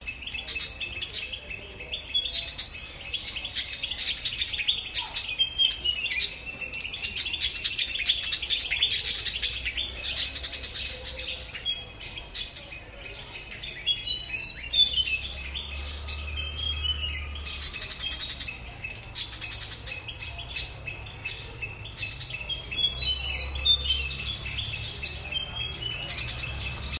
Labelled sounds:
White-browed Fantail (Rhipidura aureola)
- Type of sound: alarm call, song
- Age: adult
- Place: Baduraliya Bus Stand (near Kamburawala), Kalutara, Western Province, Sri Lanka
- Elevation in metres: 30
- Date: 2020-04-27 08:30